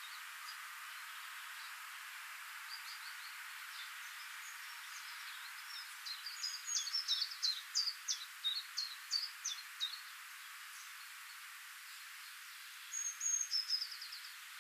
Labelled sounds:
Eurasian Blue Tit (Cyanistes caeruleus)
- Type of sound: call